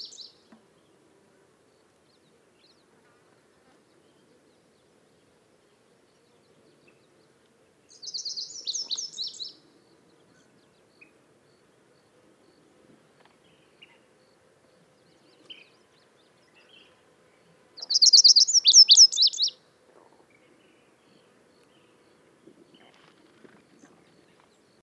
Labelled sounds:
Lazuli Bunting (Passerina amoena)
- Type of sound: song